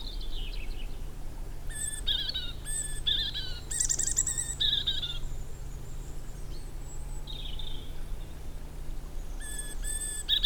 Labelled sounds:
European Robin (Erithacus rubecula)
- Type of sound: song
- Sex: male
- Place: Dervaig, Argyll and Bute, Scotland, United Kingdom
- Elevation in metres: 0
- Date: 2013-04-19 07:55